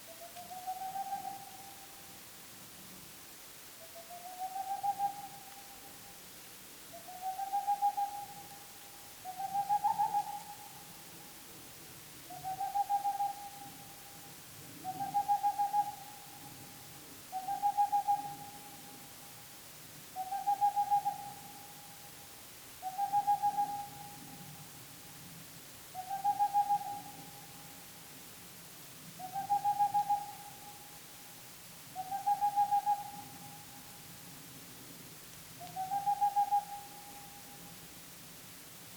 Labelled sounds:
Boreal Owl (Aegolius funereus)